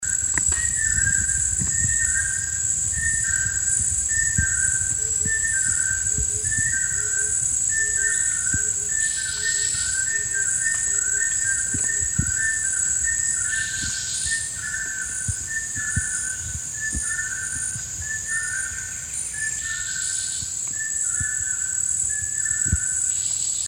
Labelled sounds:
Chestnut-headed Crake (Rufirallus castaneiceps)
- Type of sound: duet
- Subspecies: coccineipes
- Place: Orellana: 'Maxus' road km 37 (27 km SSE Pompeya), Ecuador
- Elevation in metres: 250
- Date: 1994-07-01 15:00